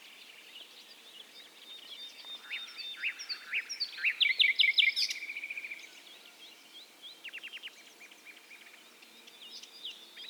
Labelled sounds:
Common Nightingale (Luscinia megarhynchos)
- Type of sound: song